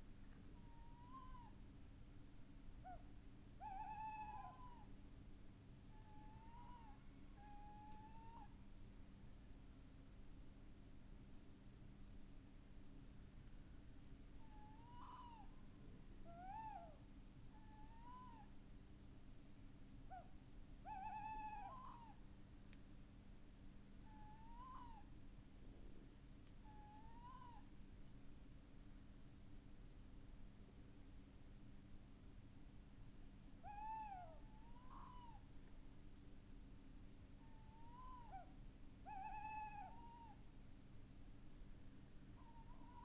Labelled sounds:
Tawny Owl (Strix aluco)
- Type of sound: call